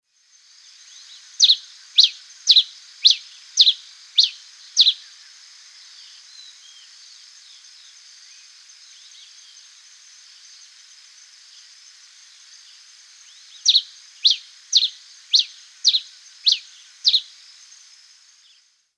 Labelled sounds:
Red Pileated Finch (Coryphospingus cucullatus)
- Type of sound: song
- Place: Retiro Sapucai, Estero Guayaqui, Caaguazu, Paraguay
- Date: 2002-11-18